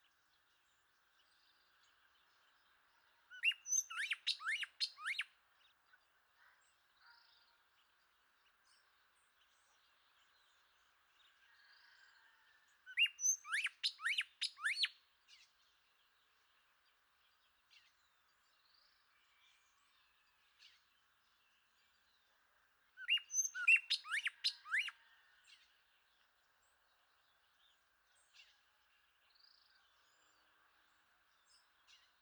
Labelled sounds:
Blue Mockingbird (Melanotis caerulescens)
- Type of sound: song